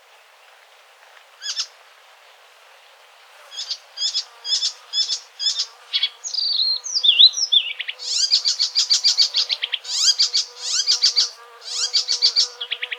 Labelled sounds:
Icterine Warbler (Hippolais icterina)
- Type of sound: song